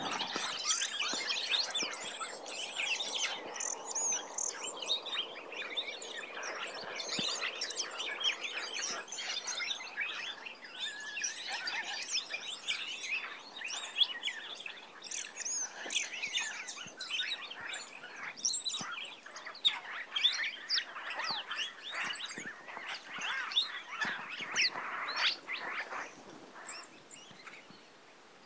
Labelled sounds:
Wattled Starling (Creatophora cinerea)
- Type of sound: song
- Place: Klerksdorp, Southern DC, North West, South Africa
- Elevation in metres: 1400
- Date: 2018-07-22 16:00
- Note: Only short piece of microphone noise removed. Amplified